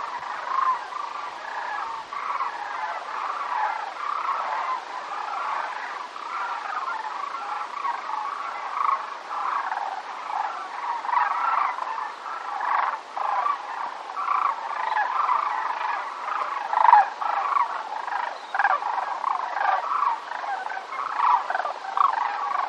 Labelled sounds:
Sandhill Crane (Antigone canadensis)
- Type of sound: call